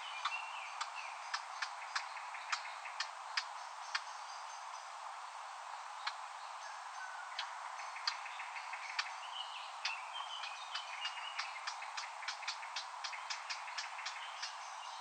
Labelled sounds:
Eurasian Blackcap (Sylvia atricapilla)
- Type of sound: alarm call